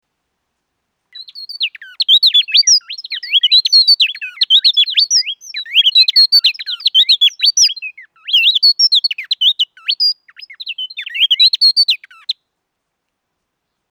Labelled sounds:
Hermit Wood Wren (Henicorhina anachoreta)
- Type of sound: song
- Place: San Lorenzo Ridge, Santa Marta Mountains, Colombia
- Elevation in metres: 2600
- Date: 2014-01-24 09:00
- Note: response to playback from the same pair as in XC165606